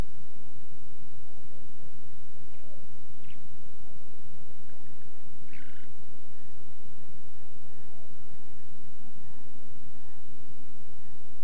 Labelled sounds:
Eurasian Skylark (Alauda arvensis)
- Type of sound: nocturnal flight call
- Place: Carne, Wexford, County Wexford, Ireland
- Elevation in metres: 0
- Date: 2022-12-07 02:00